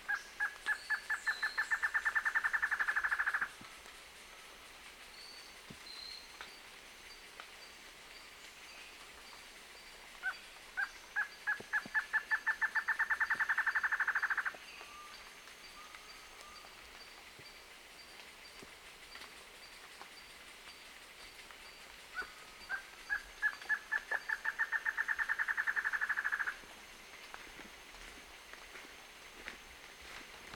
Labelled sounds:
Natterer's Slaty Antshrike (Thamnophilus stictocephalus)
- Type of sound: song